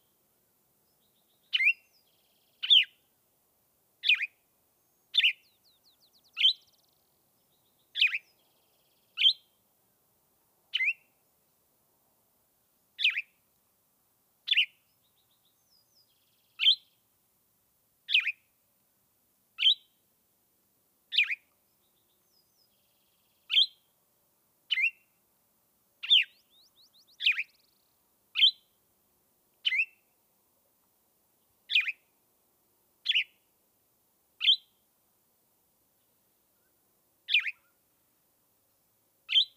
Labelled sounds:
Grey Vireo (Vireo vicinior)
- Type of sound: song